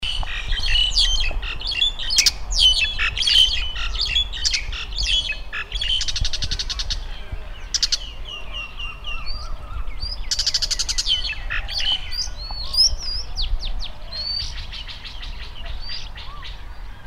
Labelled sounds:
Common Myna (Acridotheres tristis)
- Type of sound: song
- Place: Pun-Pun Organic Farm, Amphoe Mae Taeng, Chang Wat Chiang Mai, Thailand
- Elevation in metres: 380
- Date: 2016-01-19 07:00